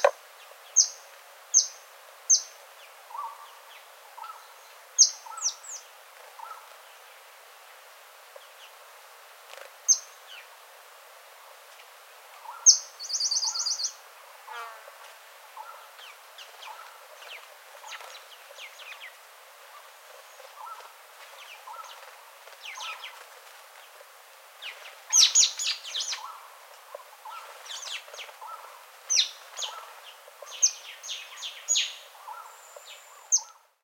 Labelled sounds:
Yellow-bellied Fantail (Chelidorhynx hypoxanthus)
- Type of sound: call